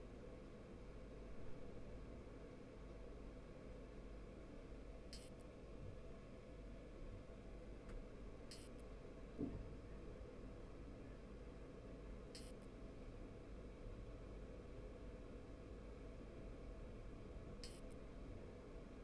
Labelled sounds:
More-modest Plump Bush-cricket (Isophya modestior)
- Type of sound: calling song
- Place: Novi Sad - Frushka Gora hills, Serbia
- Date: 2007-06-21 18:30